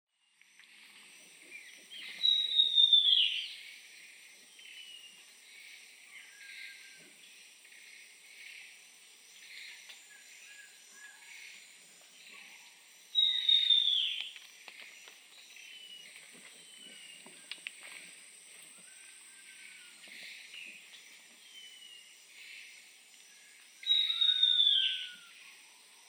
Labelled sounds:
Southern Chestnut-tailed Antbird (Sciaphylax hemimelaena)
- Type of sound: song
- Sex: male
- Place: ARCC, Madre de Dios, Peru
- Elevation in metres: 240
- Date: 2013-02-27 10:16